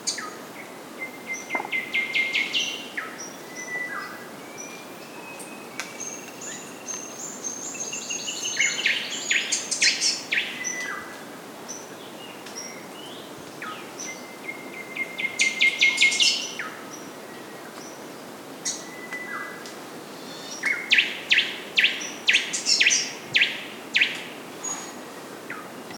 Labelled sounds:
Regent Whistler (Pachycephala schlegelii)
- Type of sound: song